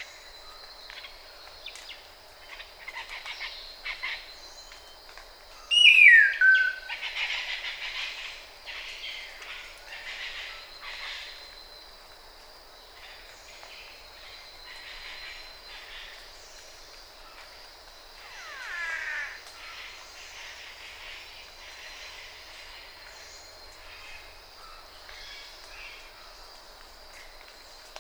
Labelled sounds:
Long-tailed Manakin (Chiroxiphia linearis)